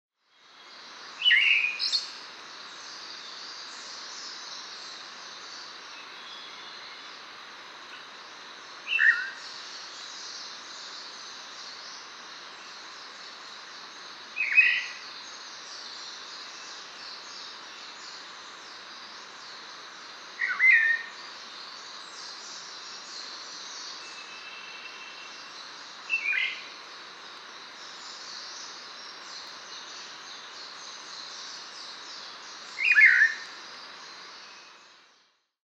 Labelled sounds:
Amami Thrush (Zoothera major)
- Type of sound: song
- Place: Amami forest, south-east part of Amami, Japan
- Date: 2015-05-30 6:00